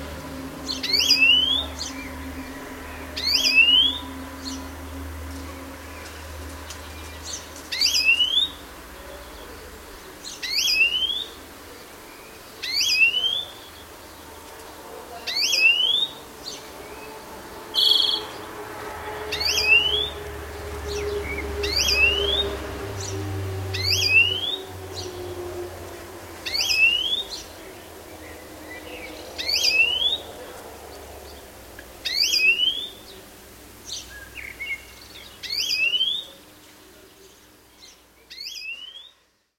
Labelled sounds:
European Greenfinch (Chloris chloris)
- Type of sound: song